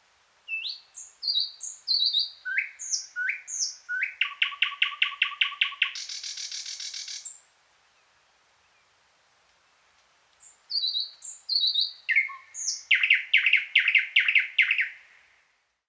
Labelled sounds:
Thrush Nightingale (Luscinia luscinia)
- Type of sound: song